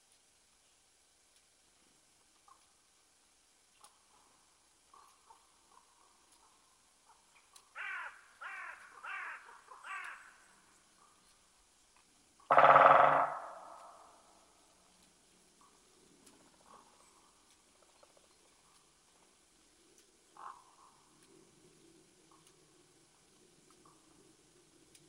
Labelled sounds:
Great Spotted Woodpecker (Dendrocopos major)